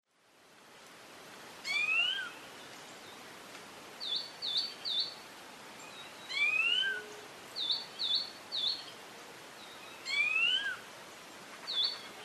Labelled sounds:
Ecuadorian Thrush (Turdus maculirostris)
- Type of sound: call
- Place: Carretera Limón - La Victoria, Macará, Loja, Ecuador
- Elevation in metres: 950
- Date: 2011-11-17 17:30